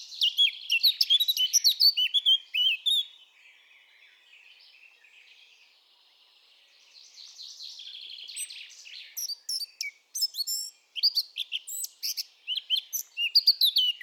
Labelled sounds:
Eurasian Blackcap (Sylvia atricapilla)
- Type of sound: song